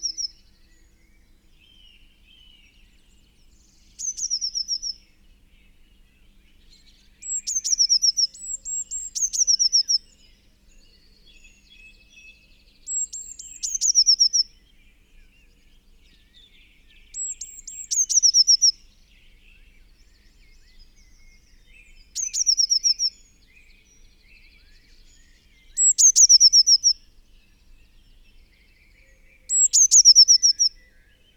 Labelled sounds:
Eurasian Blue Tit (Cyanistes caeruleus)
- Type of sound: song